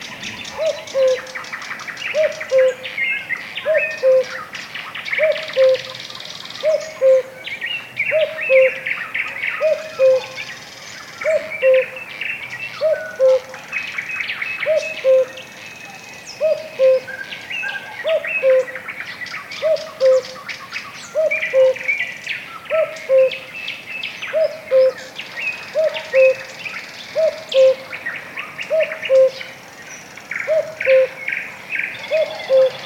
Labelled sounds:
Common Cuckoo (Cuculus canorus)
- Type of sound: song